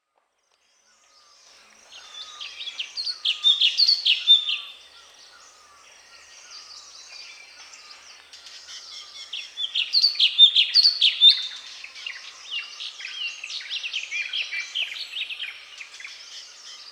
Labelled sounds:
Orange-bellied Leafbird (Chloropsis hardwickii)
- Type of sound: song
- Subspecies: hardwickii
- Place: Doi Pha Hom Pok National Park (near Pong Nam Ron), Fang District, Chiang Mai, Thailand
- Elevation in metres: 1600
- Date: 2016-03-03 08:30